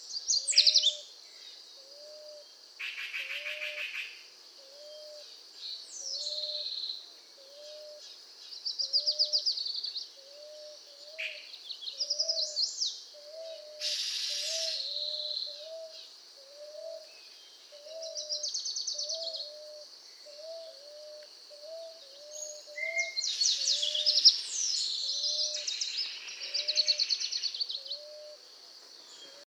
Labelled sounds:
Common Ground Dove (Columbina passerina)
- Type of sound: song